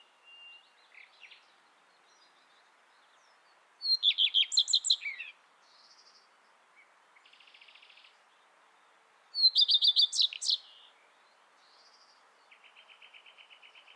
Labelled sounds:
Common Redstart (Phoenicurus phoenicurus)
- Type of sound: song